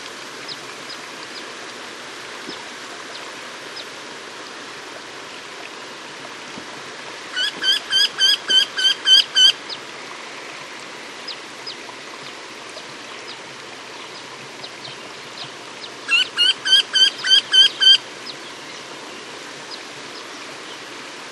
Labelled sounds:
Red-throated Wryneck (Jynx ruficollis)
- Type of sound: song